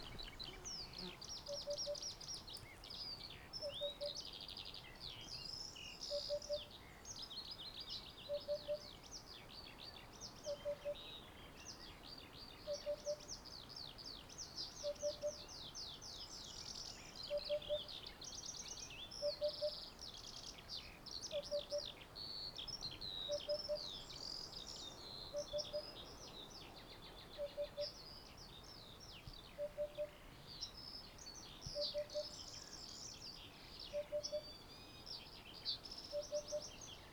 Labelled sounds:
Eurasian Hoopoe (Upupa epops)
- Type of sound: song
- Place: Gmina Rydzyna (near Tarnowałąka), leszczyński, Wielkopolskie, Poland
- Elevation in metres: 80
- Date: 2021-06-19 07:20
- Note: Large meadows complex in small river valley. Shrub and small tree willow and poplar row along gravel road. Bird singing from the tree. Recorder Zoom H1n. No edit